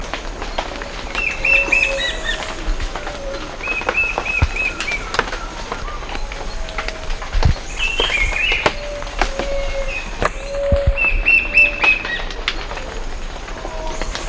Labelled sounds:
Cream-colored Woodpecker (Celeus flavus)
- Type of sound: song
- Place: Caño Colorado, Monagas, Venezuela
- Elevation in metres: 0
- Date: 1995-01-14 06:30
- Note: ID certainty 100%. (Archiv. tape 15 side A track 5 seq. A)